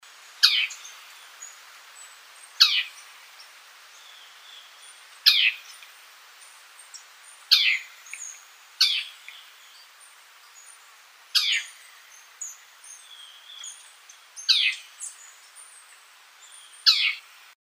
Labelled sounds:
Moustached Wren (Pheugopedius genibarbis)
- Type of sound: call
- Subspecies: genibarbis
- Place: Serra de Baturite, Ceará, Brazil
- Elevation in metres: 800
- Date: 2011-07-18